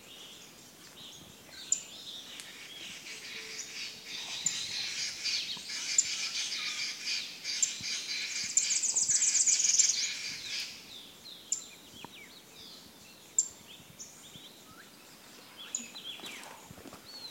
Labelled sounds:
Tropical Parula (Setophaga pitiayumi)
- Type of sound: song